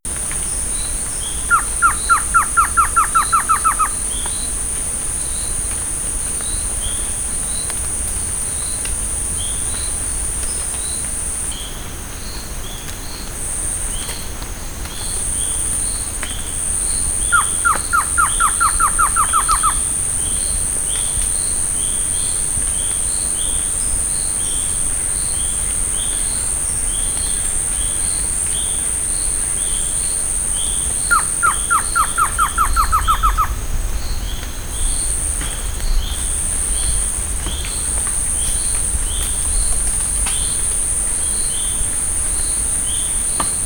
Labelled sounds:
Black Antshrike (Thamnophilus nigriceps)
- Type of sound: song
- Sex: female
- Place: Metetí, Darién, Panama
- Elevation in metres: 50
- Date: 2017-05-24 17:12
- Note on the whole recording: Female responded to playback, calling while foraging. I joined 2 recordings at 0:11